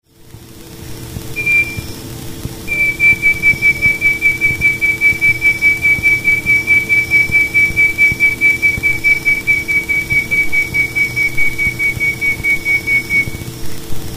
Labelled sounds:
Southern Nightingale-Wren (Microcerculus marginatus)
- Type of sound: song
- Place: Uacari Reserve, left bank of Middle Juruá River, Brazil
- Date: 2006-04-29 08:00